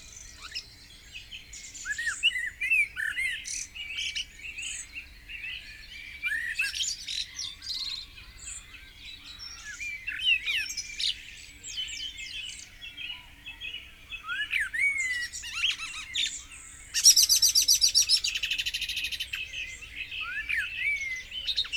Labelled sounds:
Common Blackbird (Turdus merula)
- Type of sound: song